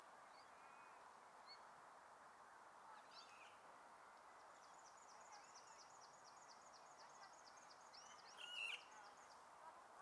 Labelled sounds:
Black-faced Cuckooshrike (Coracina novaehollandiae)
- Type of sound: call
- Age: adult
- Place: Bold Park, Cambridge, Western Australia, Australia
- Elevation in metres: 70
- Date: 2021-06-04 09:00
- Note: High-pass filter run in Audacity to remove background noise, otherwise recording not modified significantly. One individual flying over the recordist (north to south), calling (called twice). Weather clear and sunny, cloud cover minimal, if any